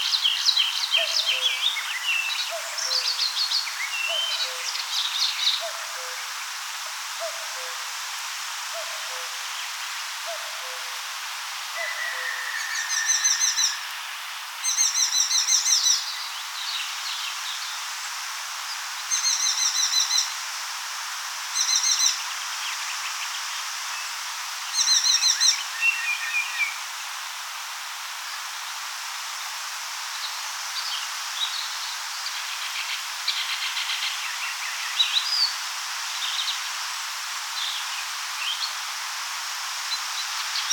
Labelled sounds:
Icterine Warbler (Hippolais icterina)
- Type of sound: song